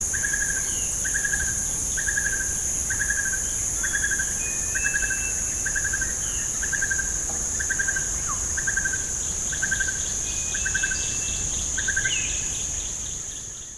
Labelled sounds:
Speckled Tinkerbird (Pogoniulus scolopaceus)
- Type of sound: song
- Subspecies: flavisquamatus
- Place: Mabira Forest Reserve (The Rain Forest Lodge), Buikwe district, Uganda
- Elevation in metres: 1300
- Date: 2013-06-16 09:00